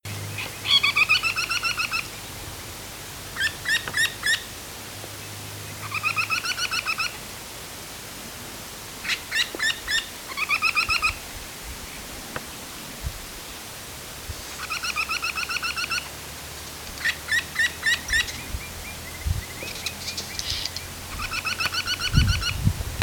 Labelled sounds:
Red-throated Wryneck (Jynx ruficollis)
- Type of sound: call
- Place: Grahamstown, Western District, Eastern Cape, South Africa
- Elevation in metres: 460
- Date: 2015-06-06 11:00
- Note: Calls given in duet between two birds from elevated perches above typical karooid habitat